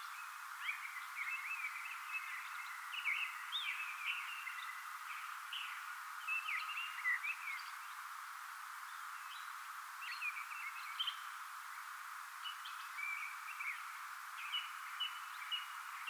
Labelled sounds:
Song Thrush (Turdus philomelos)
- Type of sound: song